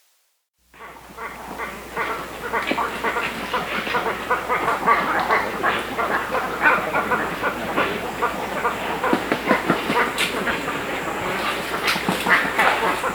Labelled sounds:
Boat-billed Heron (Cochlearius cochlearius)
- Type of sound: call
- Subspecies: cochlearius
- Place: Finca La Bretaña, Vereda Guaracuara, San Luis de Palenque, Casanare, Colombia
- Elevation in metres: 190
- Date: 2012-07-08 11:00
- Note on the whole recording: 100 aves en colonia reproductiva en bosque de galeria.Reference:OHMJPLCB1930